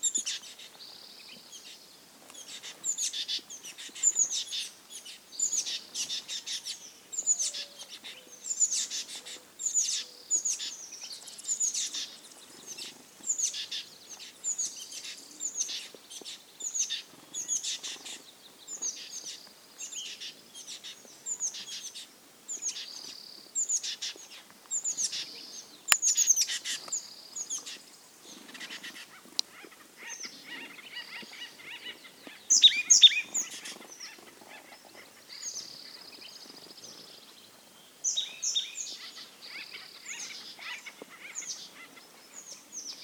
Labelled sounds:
Oak Titmouse (Baeolophus inornatus)